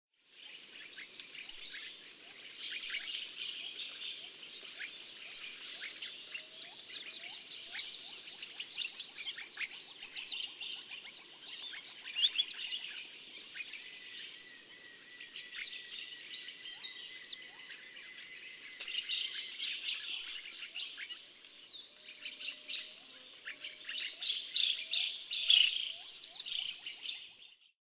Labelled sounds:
Hume's White-eye (Zosterops auriventer)
- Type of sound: call
- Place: Danum Valley, Sabah, Borneo, Malaysia
- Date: 2017-02-17 06:30